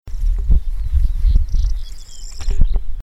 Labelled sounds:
Black-headed Bunting (Emberiza melanocephala)
- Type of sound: song
- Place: Tarquinia Italy, Italy
- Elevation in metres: 150
- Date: 2018-05-27 10:30